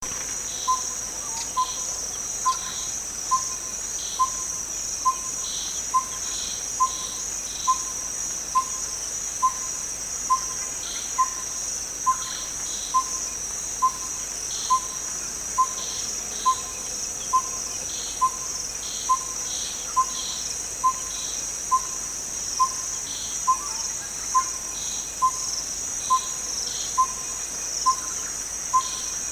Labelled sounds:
Red-rumped Tinkerbird (Pogoniulus atroflavus)
- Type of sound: song
- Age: adult
- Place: Ankasa NR, Ghana
- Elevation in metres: 100
- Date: 2019-11-08 14:30
- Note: A bird calling at forest edge, concealed in the dense canopy foliage